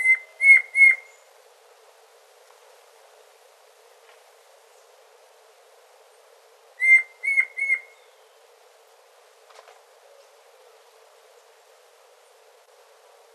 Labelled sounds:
White-bellied Antpitta (Grallaria hypoleuca)